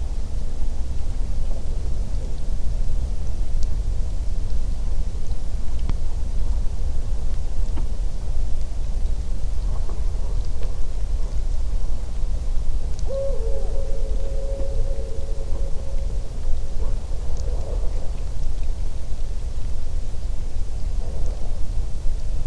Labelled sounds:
Eurasian Eagle-Owl (Bubo bubo)